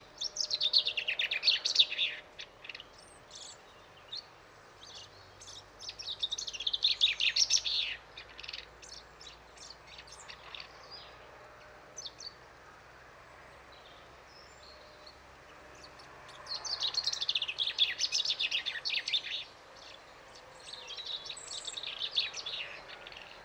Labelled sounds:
Common Chaffinch (Fringilla coelebs)
- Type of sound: song
- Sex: female
- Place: Iffendic, Ille-et-Vilaine, Bretagne, France
- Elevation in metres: 80
- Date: 2021-02-17 11:35